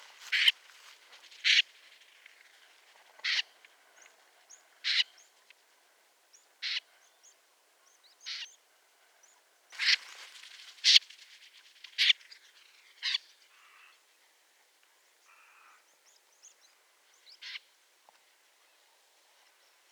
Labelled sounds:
Common Snipe (Gallinago gallinago)
- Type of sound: flight call
- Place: Saint-Quentin-en-Tourmont, Somme, Picardy, France
- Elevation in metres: 10
- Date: 2019-01-01 09:00